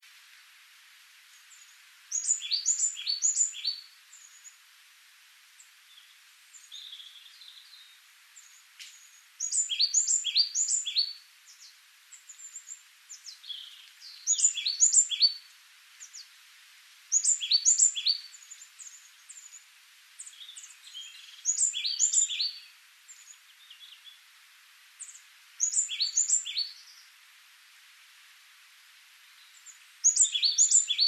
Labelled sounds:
African Blue Tit (Cyanistes teneriffae)
- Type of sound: song
- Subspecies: teneriffae
- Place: Teno (near Los Silos), Santa Cruz de Tenerife, Canarias, Spain
- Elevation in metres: 500
- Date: 2019-02-28 10:30